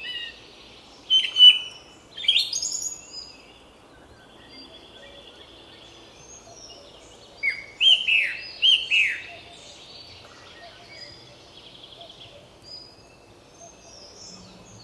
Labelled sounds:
Song Thrush (Turdus philomelos)
- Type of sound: song